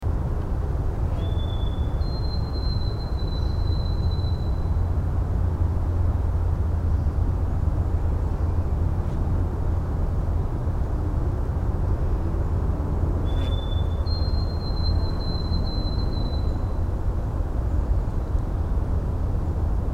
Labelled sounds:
White-throated Sparrow (Zonotrichia albicollis)
- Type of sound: song
- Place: Ginter's Meadow, Prince George, Fraser-Fort George, British Columbia, Canada
- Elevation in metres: 700
- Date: 2013-07-30 09:30